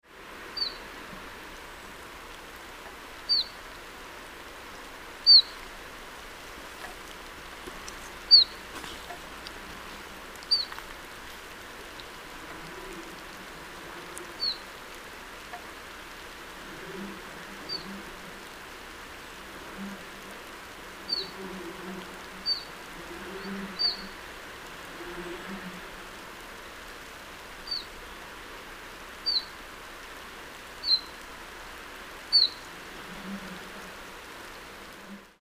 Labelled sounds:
Mountain Chiffchaff (Phylloscopus sindianus)
- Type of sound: call
- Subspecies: lorenzii
- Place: Okolice Tarnawy Niżnej - Fedkowski, Poland
- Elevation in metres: 806
- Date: 2011-04-02 11:00
- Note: At first described as Ph. collybita tristis but reviewed because of most similarity to Mountain Chiffchaff • Phylloscopus sindianus XC105693; was considered also Common Chiffchaff (Phylloscopus collybita fulvescens) XC110454